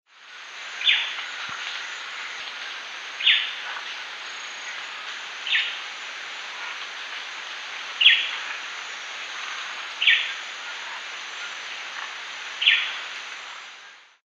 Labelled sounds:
Fawn-breasted Wren (Cantorchilus guarayanus)
- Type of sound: call
- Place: Estancia Caparu, Santa Cruz, Bolivia
- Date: 2005-01-22